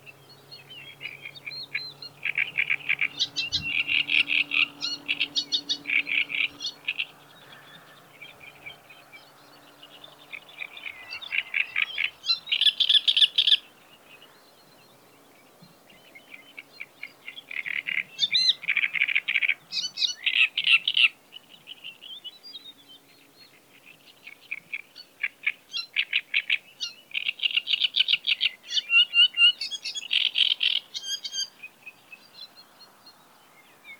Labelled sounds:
Great Reed Warbler (Acrocephalus arundinaceus)
- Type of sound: song